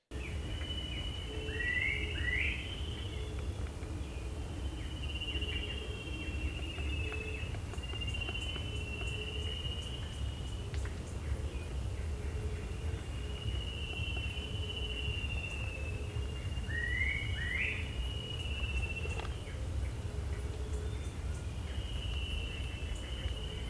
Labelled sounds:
Santa Marta Antpitta (Grallaria bangsi)
- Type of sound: song
- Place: PNN Sierra Nevada de Santa Marta, Santa Marta, Magdalena, Colombia
- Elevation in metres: 2600
- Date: 2003-05-18